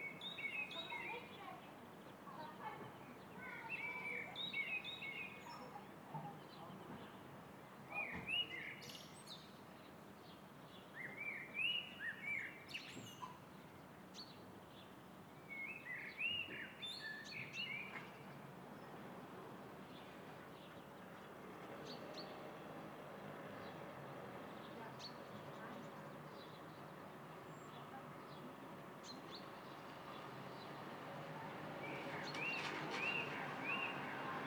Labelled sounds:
Common Blackbird (Turdus merula)
- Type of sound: song